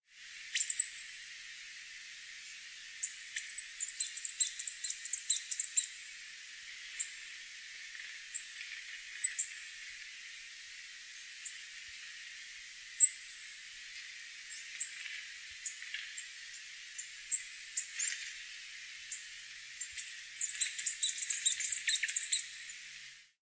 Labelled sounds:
Lacrimose Mountain Tanager (Anisognathus lacrymosus)